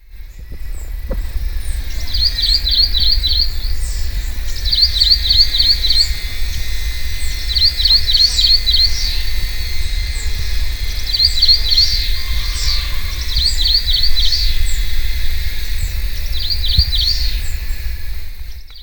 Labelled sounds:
Rufous-crowned Greenlet (Hylophilus poicilotis)
- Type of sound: song
- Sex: male
- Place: Serra do Mar State Park. Cunha, Brazil
- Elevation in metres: 1100
- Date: 2009-04-04 11:00